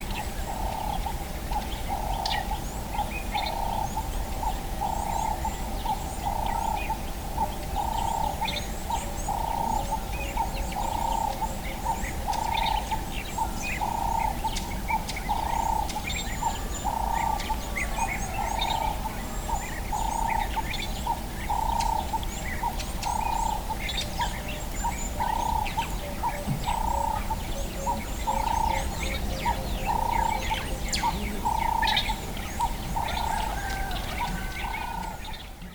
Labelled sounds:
Ring-necked Dove (Streptopelia capicola)
- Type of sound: song
- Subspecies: tropica
- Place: Simonga, Livingstone, Southern, Zambia
- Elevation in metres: 900
- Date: 2013-03-06 06:15